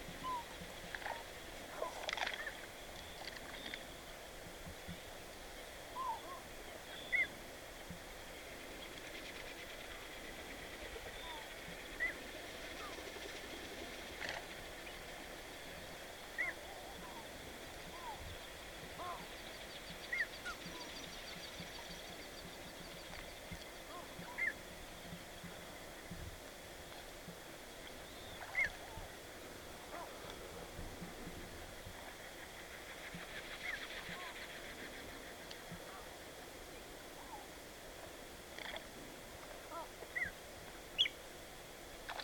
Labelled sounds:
Little Bittern (Ixobrychus minutus)
- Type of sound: migration call